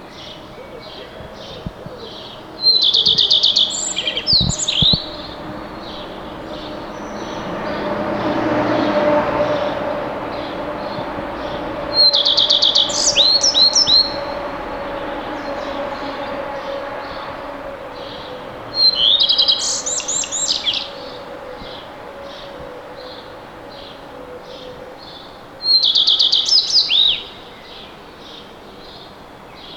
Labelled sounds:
Common Redstart (Phoenicurus phoenicurus)
- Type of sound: song